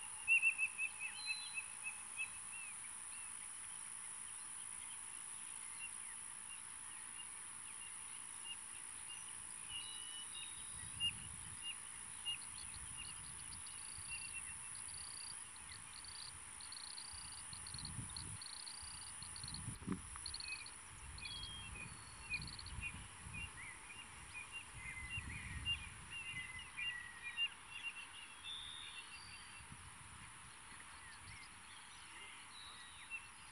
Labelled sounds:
Spotted Nothura (Nothura maculosa)
- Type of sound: call